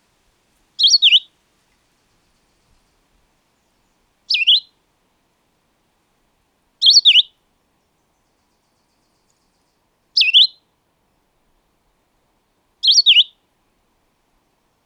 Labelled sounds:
Philadelphia Vireo (Vireo philadelphicus)
- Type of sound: song